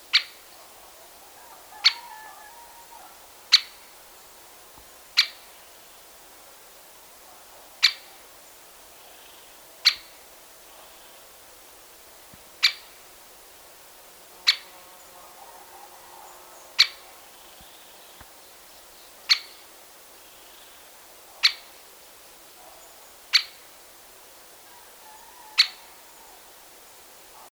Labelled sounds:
Great Spotted Woodpecker (Dendrocopos major)
- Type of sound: call